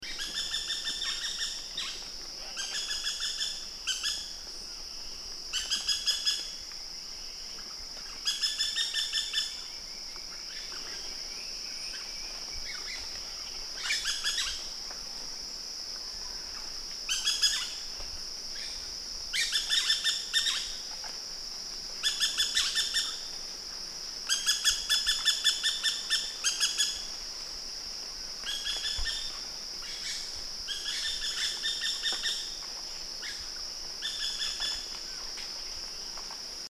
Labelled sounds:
Painted Parakeet (Pyrrhura picta)
- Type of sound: call, song
- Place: Saracá Taquera National Forest, State of Pará, Brazil
- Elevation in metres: 170
- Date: 2020-12-28 11:00